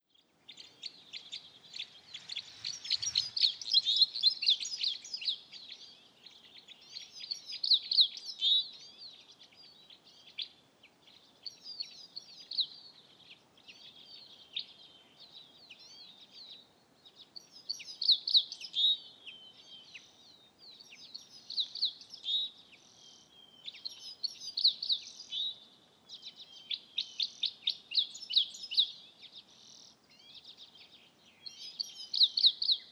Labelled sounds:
Red Crossbill (Loxia curvirostra)
- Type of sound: flight call, song
- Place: Degersjön, Umeå Municipality, Västerbottens län, Sweden
- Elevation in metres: 50
- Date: 2022-03-31 06:00